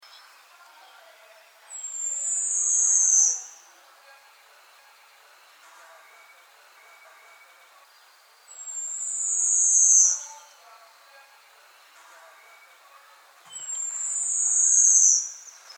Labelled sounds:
Hume's Leaf Warbler (Phylloscopus humei)
- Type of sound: song
- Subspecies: mandellii
- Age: adult
- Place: 神农谷, 神农架, Hubei, China
- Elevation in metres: 2700
- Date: 2023-05-02 11:30